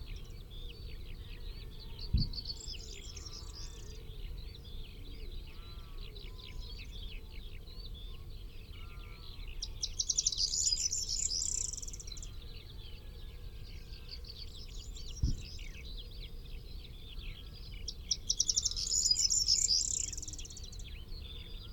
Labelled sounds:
Corn Bunting (Emberiza calandra)
- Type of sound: song